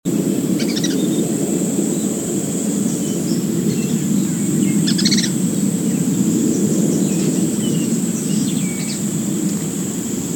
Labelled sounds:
Mouse-colored Tyrannulet (Phaeomyias murina)
- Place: Isla de Tierra Bomba, Colombia
- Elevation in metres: 100
- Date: 1996-01-08